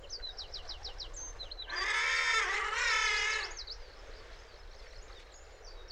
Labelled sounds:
Common Murre (Uria aalge)
- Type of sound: call
- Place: Wicklow, County Wicklow, Ireland
- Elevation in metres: 0
- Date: 2022-05-03 5:14